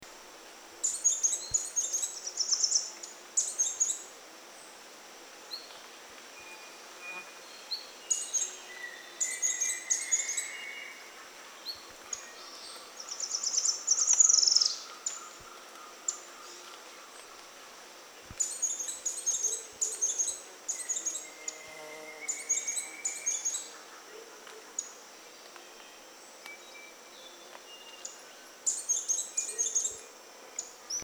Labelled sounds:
White-bellied Emerald (Chlorestes candida)
- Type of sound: call
- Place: Reserva de la Biosfera Selva el Ocote, Chiapas, Mexico
- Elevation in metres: 950
- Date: 2015-03-22 09:26